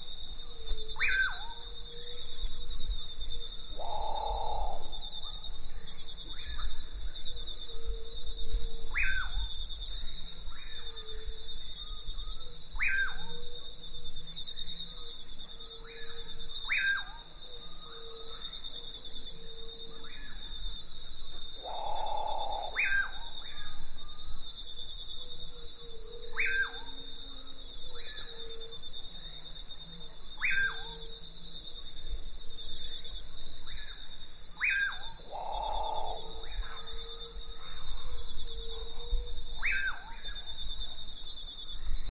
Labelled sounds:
Great Potoo (Nyctibius grandis)
- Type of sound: song